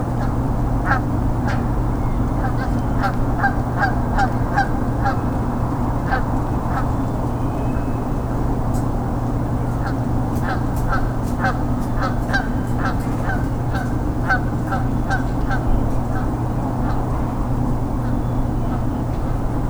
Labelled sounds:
Canada Goose (Branta canadensis)
- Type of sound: call
- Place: Ottawa, Ottawa Division, Ontario, Canada
- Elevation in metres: 80
- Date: 2018-03-24 06:30